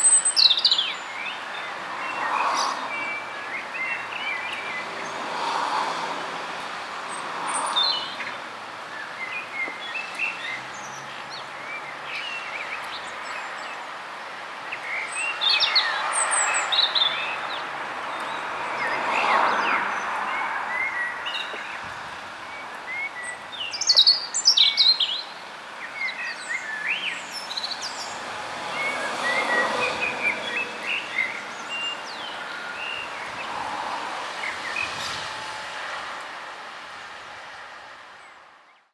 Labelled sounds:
European Robin (Erithacus rubecula)
- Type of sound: song